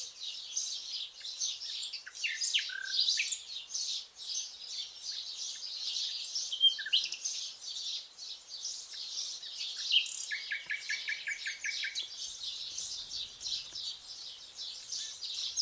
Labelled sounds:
House Sparrow (Passer domesticus)